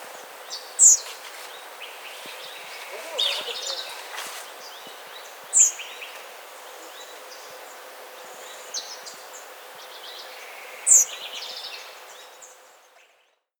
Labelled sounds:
Black-capped Tanager (Stilpnia heinei)
- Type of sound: call
- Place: Ibagué, Tolima, Colombia
- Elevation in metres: 2200
- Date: 2020-07-23 10:00
- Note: same ind. as XC578582